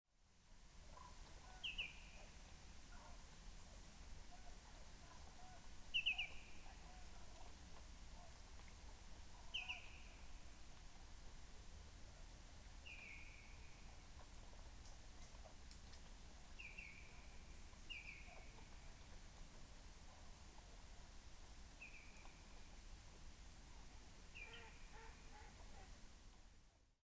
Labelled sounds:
Common Greenshank (Tringa nebularia)
- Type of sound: call
- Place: Akcja Siemianowka Bird Ringing Station (near Siemianowka), Podlaskie Voivodeship, Poland
- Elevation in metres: 150
- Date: 2021-09-05 05:00